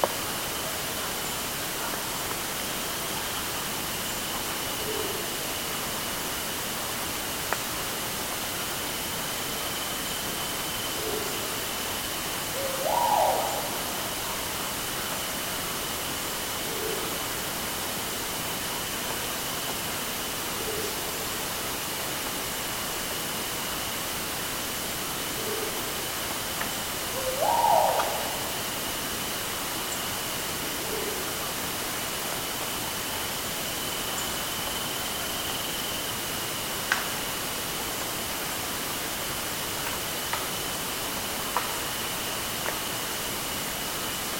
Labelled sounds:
African Wood Owl (Strix woodfordii)
- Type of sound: call